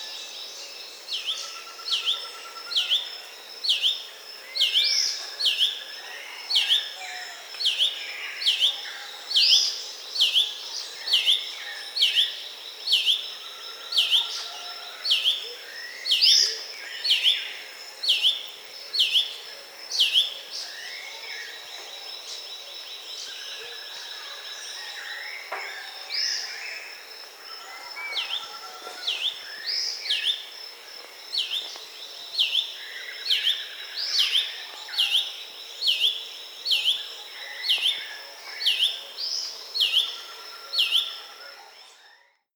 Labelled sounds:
Crimson-backed Tanager (Ramphocelus dimidiatus)
- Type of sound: song
- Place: Mana Dulce, Cundinamarca, Colombia
- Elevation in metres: 380
- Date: 2020-04-13 06:00